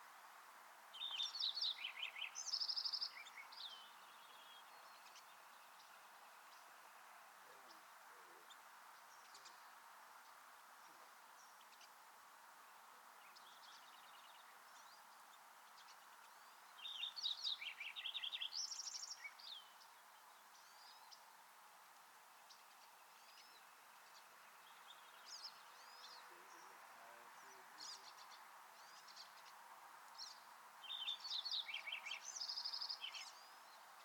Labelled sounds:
Lincoln's Sparrow (Melospiza lincolnii)
- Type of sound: song
- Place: Rabbit Ears Pass, Routt County, Colorado, United States
- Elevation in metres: 2800
- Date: 2017-06-02 07:30
- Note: Recording high-pass filtered. Alpine forest and meadow